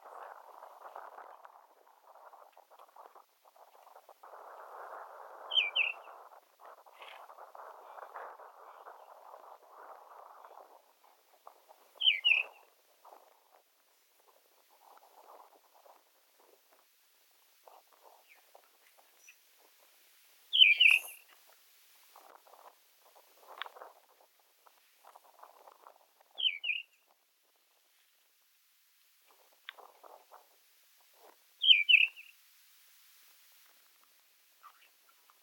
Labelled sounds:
Blackstart (Oenanthe melanura)
- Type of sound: call